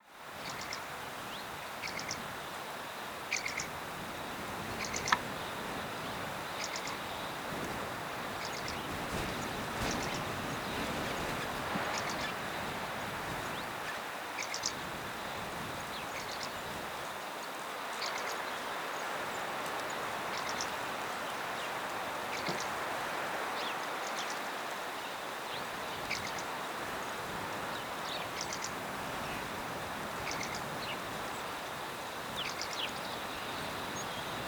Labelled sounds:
Great Grey Shrike (Lanius excubitor)
- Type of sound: call
- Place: Sbikha, Kairouan, Tunisia
- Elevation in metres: 50
- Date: 2016-02-08 16:35